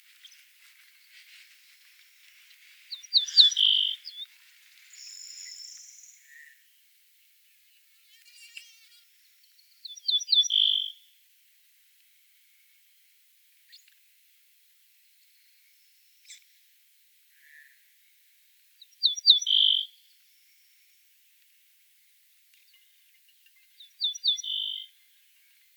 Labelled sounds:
Ortolan Bunting (Emberiza hortulana)
- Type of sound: song
- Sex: male
- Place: Izvoarele, Comuna Izvoarele, Județul Tulcea, Romania
- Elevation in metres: 170
- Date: 2014-05-04 18:30